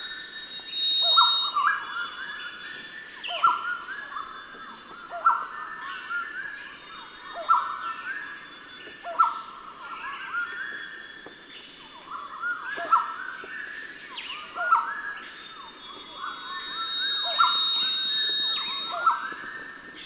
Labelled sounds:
New Guinea Friarbird (Philemon novaeguineae)